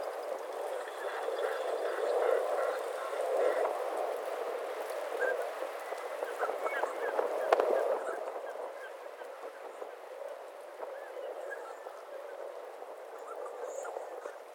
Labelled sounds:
Canvasback (Aythya valisineria)
- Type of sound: call
- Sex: female
- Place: Kearny, Bergen County, New Jersey, United States
- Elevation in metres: 0
- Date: 2021-02-20 08:00